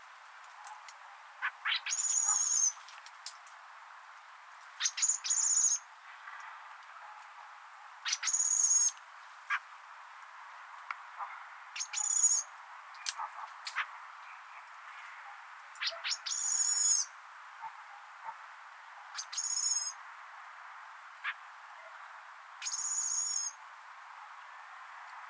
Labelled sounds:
Fieldfare (Turdus pilaris)